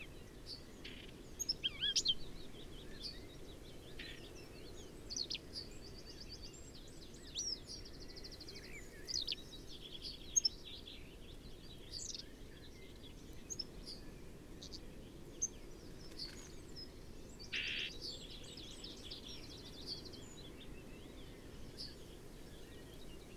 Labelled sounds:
Common Whitethroat (Curruca communis)
- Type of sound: call, song
- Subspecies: communis
- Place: Ryedale District, (near Helperthorpe), North Yorkshire, England, United Kingdom
- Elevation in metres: 80
- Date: 2019-06-09 04:11